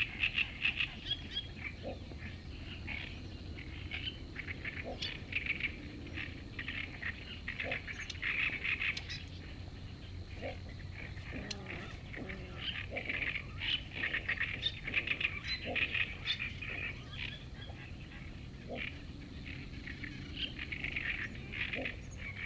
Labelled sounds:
Great Reed Warbler (Acrocephalus arundinaceus)
- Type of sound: song